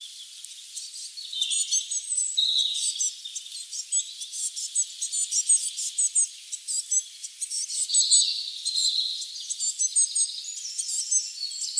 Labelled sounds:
Coal Tit (Periparus ater)
- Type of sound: call
- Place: Siebentischwald, Augsburg, Bavarian Swabia, Bavaria, Germany
- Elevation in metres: 500
- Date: 2014-05-21 08:30
- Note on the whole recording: Family of Coal Tit -- in mixed forest - sound was trapped